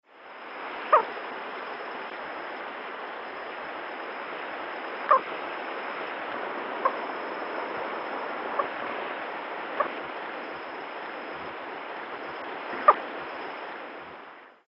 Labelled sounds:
Nacunda Nighthawk (Chordeiles nacunda)
- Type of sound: song
- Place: Acambuco, Tartagal, Salta, Argentina
- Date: 2005-08-10